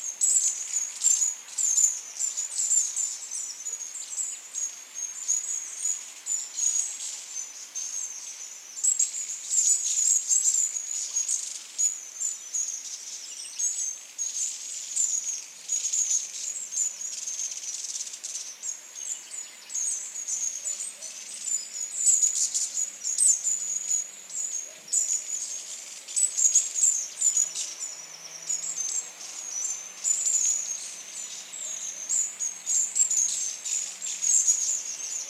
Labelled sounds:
Green-backed Firecrown (Sephanoides sephaniodes)
- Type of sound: chorus